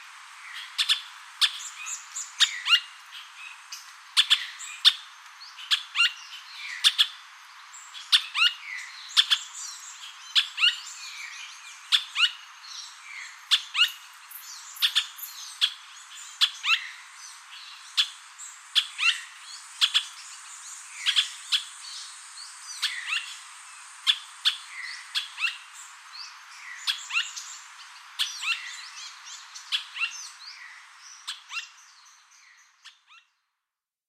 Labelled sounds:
White-eyed Foliage-gleaner (Automolus leucophthalmus)
- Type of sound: call
- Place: Green Trail, Reserva Ecológica de Guapiaçu, RJ, Brazil
- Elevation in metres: 400
- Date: 2015-11-29 11:00